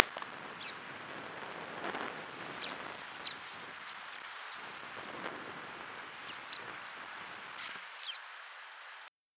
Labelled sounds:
Blyth's Pipit (Anthus godlewskii)
- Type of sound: call, flight call
- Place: Armorique Natural Regional Park (near Ouessant), Finistère, Bretagne, France
- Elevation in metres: 0
- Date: 2018-10-20 14:00
- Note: Two birds together, flushed from the grass